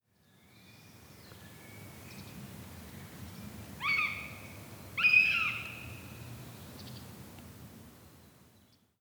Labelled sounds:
Northern Goshawk (Accipiter gentilis)
- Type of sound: call, wailing call
- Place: Naturpark Stromberg-Heuchelberg, Baden-Württemberg, Germany
- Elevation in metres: 400
- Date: 2020-03-27 15:18
- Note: Unattended recording from frequently used forest track in mixed forest. High-pass filter 75 Hz 48 dB, 400 Hz 6 dB, Volume +8 dB. Equipment: Sony PCM-D100. Extract from XC555698. Not exact location due to conservation. Under the wings of Northern Goshawk - Goshawk calls